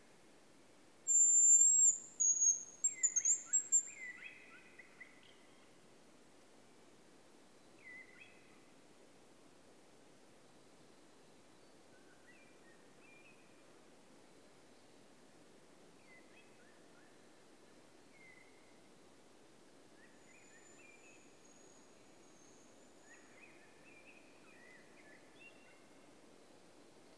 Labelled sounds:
Hazel Grouse (Tetrastes bonasia)
- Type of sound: song
- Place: Kuriańskie Bagno nature reserve, Augustów County, Podlaskie Voivodeship, Poland
- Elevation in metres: 140
- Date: 2014-03-23 14:00